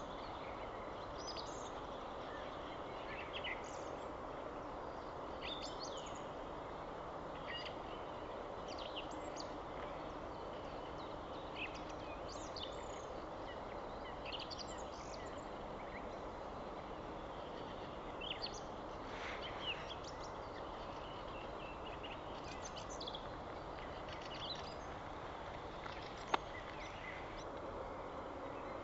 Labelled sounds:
Song Thrush (Turdus philomelos)
- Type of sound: song